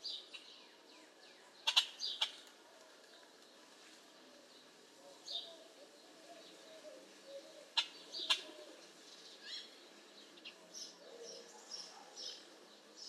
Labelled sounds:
Great-tailed Grackle (Quiscalus mexicanus)